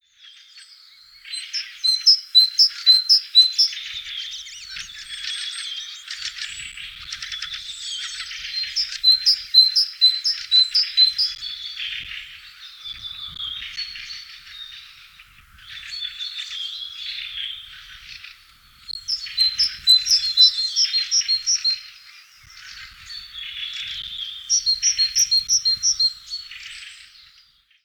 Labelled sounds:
Great Tit (Parus major)
- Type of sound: song
- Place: Levanger, Nord-Trøndelag, Norway
- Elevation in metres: 60
- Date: 2015-04-17 06:00